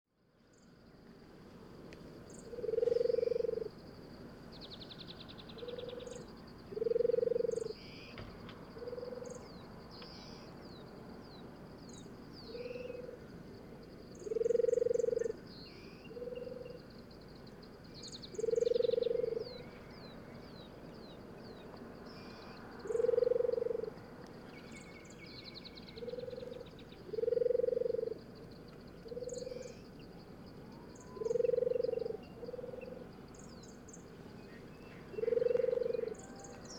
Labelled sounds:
Madagascar Hoopoe (Upupa marginata)
- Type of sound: song
- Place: Anakao Ocean Lodge, Madagascar
- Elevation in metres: 10
- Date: 2015-11-07 06:24